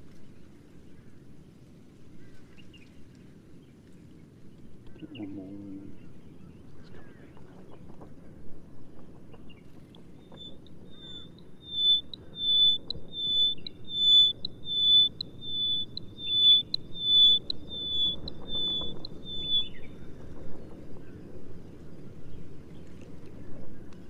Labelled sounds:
Upland Pipit (Anthus sylvanus)
- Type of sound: song